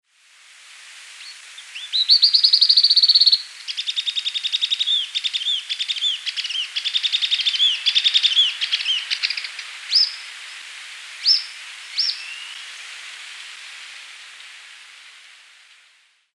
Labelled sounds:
Grey Elaenia (Myiopagis caniceps)
- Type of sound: song
- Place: PN Iguazu, Misiones, Argentina